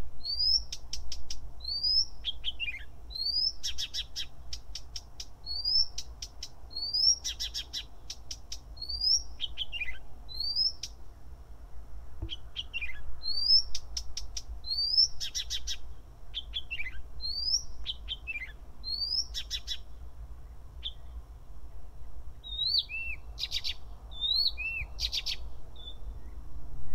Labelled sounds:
Blyth's Reed Warbler (Acrocephalus dumetorum)